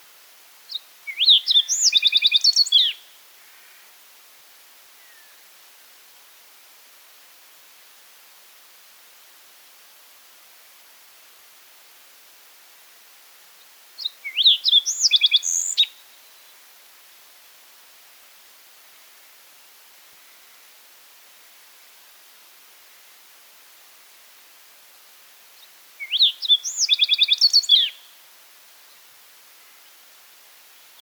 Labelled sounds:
Thick-billed Fox Sparrow (Passerella megarhyncha)
- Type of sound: song